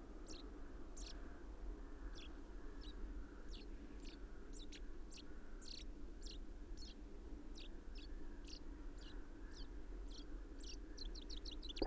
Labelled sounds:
Common Chaffinch (Fringilla coelebs)